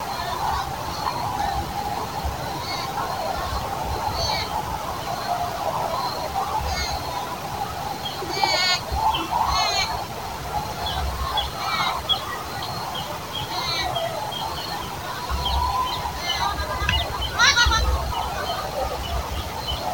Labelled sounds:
Large Grey Babbler (Argya malcolmi)
- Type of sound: begging call, call
- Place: Parbhani, Parbhani, Maharashtra, India
- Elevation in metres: 400
- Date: 2021-12-14 16:30